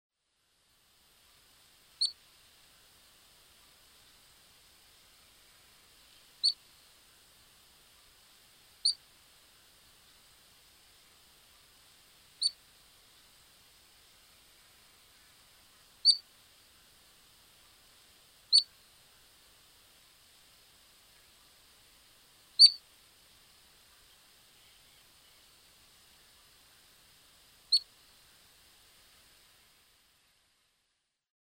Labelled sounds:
Giant Hummingbird (Patagona gigas)
- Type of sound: call
- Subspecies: gigas
- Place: Humedal El Yali, San Antonio, Valparaiso, Chile